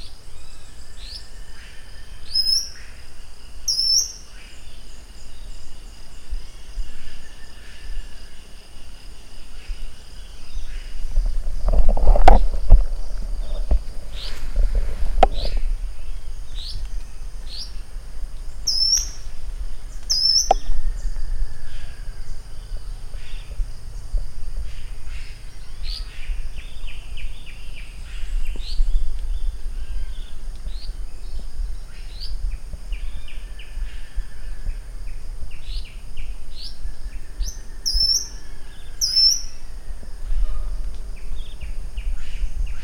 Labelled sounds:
Ochre-lored Flatbill (Tolmomyias flaviventris)
- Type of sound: song